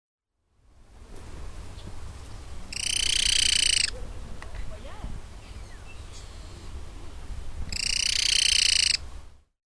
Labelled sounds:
Des Murs's Wiretail (Sylviorthorhynchus desmurii)
- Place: Valdivia, Valdivia, Los Ríos, Chile
- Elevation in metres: 0
- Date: 2020-09-14 11:30